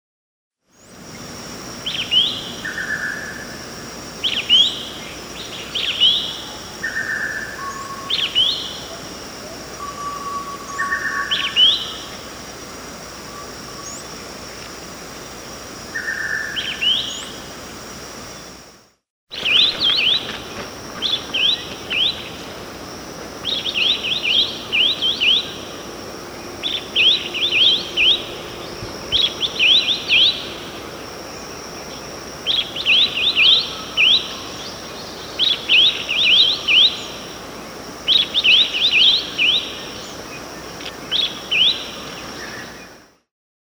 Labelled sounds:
Golden Cuckooshrike (Campochaera sloetii)
- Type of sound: call, song
- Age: adult
- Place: Dablin Creek, Tabubil, Western Province, Papua New Guinea
- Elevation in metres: 850
- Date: 1993-10-09 07:00